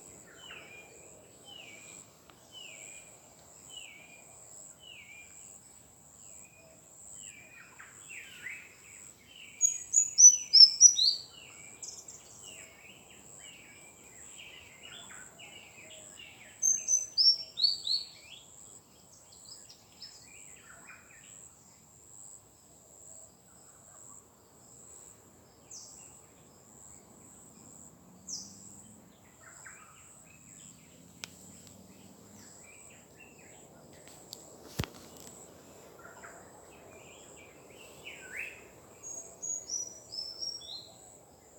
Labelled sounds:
Arafura Fantail (Rhipidura dryas)
- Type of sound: song